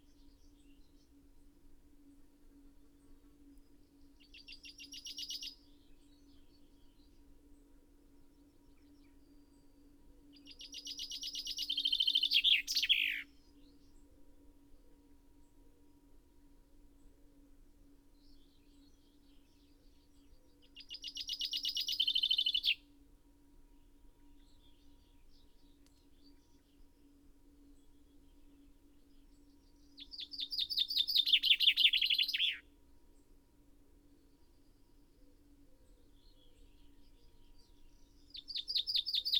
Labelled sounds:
Common Chaffinch (Fringilla coelebs)
- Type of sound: song